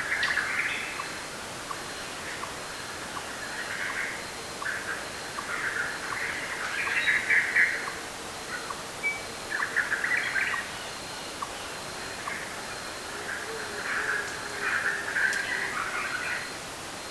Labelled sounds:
Little Greenbul (Eurillas virens)
- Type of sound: song